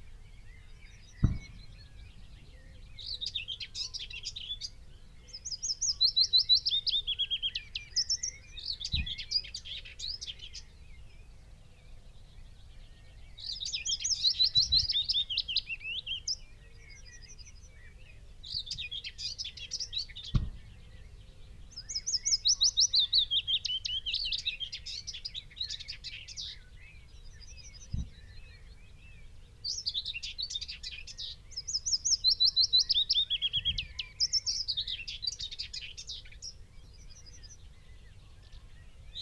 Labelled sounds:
Willow Warbler (Phylloscopus trochilus)
- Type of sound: song